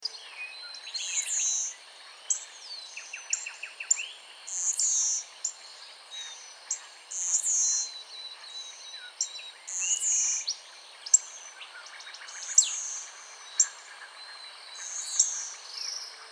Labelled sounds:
Blue-black Grassquit (Volatinia jacarina)
- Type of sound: song
- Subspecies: splendens
- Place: Las Cabras, Álamos, Sonora, Mexico
- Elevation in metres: 300
- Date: 2019-07-24 05:33
- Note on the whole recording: not seen; interval shortened at 0:54